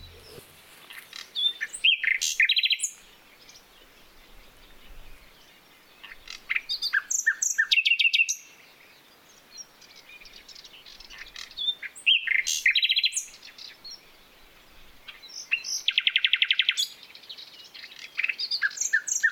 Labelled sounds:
Common Nightingale (Luscinia megarhynchos)
- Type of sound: song
- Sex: male
- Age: adult
- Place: Teba (cola del embalse), Spain
- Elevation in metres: 360
- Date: 2022-04-29 09:00